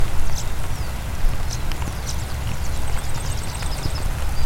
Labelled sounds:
Grassland Yellow Finch (Sicalis luteola)
- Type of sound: song
- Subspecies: bogotensis
- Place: La Calera, Cundinamarca, Colombia
- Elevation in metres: 3100
- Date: 2018-06-03 11:21